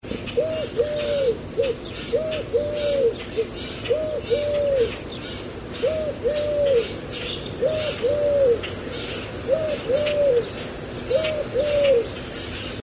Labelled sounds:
Eurasian Collared Dove (Streptopelia decaocto)
- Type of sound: song
- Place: Lexington, MO, United States
- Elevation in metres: 250
- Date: 2006-05-27 09:00
- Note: newly arrived invasive species in Missouri